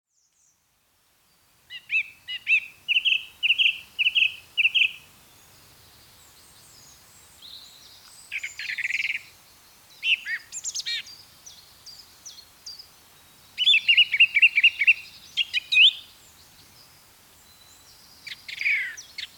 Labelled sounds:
Song Thrush (Turdus philomelos)
- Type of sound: song
- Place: Knudå-dalen, Ry, Skanderborg, Central Denmark Region, Denmark
- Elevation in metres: 20
- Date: 2002-04-21 21:00